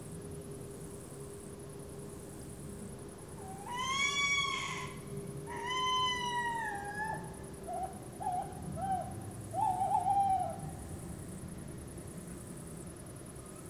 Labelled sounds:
Tawny Owl (Strix aluco)
- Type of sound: call
- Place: Arrondissement de la Rochelle (near Saint-Xandre), Charente-Maritime, Nouvelle-Aquitaine, France
- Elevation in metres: 20
- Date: 2023-09-16 21:26